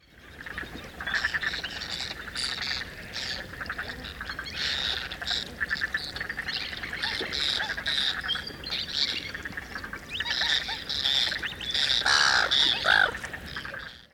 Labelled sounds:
Whiskered Tern (Chlidonias hybrida)
- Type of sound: flight call
- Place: Lake Cargelligo, New South Wales, Australia
- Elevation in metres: 170
- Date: 2013-10-02 20:30
- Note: Also frogs calling